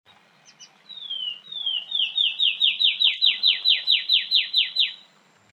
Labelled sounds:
Riverbank Warbler (Myiothlypis rivularis)
- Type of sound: song
- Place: Rio Aguapeú, Itanhaém, São Paulo, Brazil
- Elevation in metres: 10
- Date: 2016-12-15 08:30